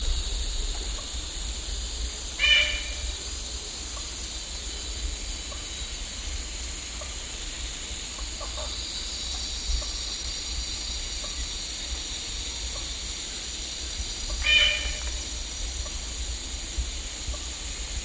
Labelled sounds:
Bornean Peacock-Pheasant (Polyplectron schleiermacheri)
- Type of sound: call
- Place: Sungai Wain Protection Forest, East Kalimantan, Borneo, Indonesia
- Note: Previously published on AVoCet as AV5519. Certainty: 100%. ID determined by: not specifically indicated; fairly similar to XC 33422. GPS: xeno-canto. Recorded December 18-19, 2001